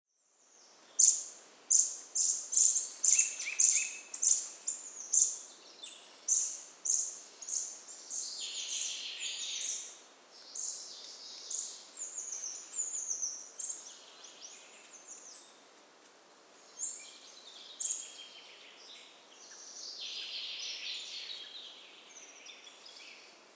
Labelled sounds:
Eurasian Nuthatch (Sitta europaea)
- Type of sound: call
- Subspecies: rubiginosa
- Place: Makarud, Mazandaran Province, Iran
- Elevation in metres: 1400
- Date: 2022-04-20 08:45